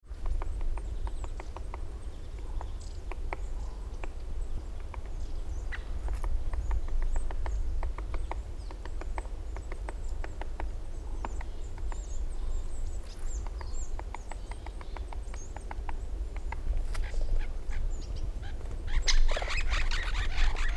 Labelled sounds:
Great Spotted Woodpecker (Dendrocopos major)
- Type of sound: aggression call, call, pecking, wing beats
- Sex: female, male
- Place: Gmina Lipowiec Kościelny (near Cegielnia Lewicka), mławski, mazowieckie, Poland
- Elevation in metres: 160
- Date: 2017-01-27 12:30
- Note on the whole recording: Recordings (XC351729, XC351730, XC351731, XC352238, XC352369, XC352430, XC352433,XC352434, XC352436, XC352438, XC352439, XC354837, XC354838, XC354839, XC354840, XC354841, XC354842, XC354843) made in the winter territory of Great Spotted Woodpecker pair. Centre of the territory is a group of eight poplars in a coniferous forest (pine and larch) with addition of birches and willows. In poplars two hollows can be found. One male and two-three femals are observed in the territory. One of the females is a territorial female, she is accepted by the male (drumming and defending territory together). Male feeding on a scots pine cone placed in a hole of a short willow’s trunk (Salix caprea ). Lasting skirmish of two females can be heard nearby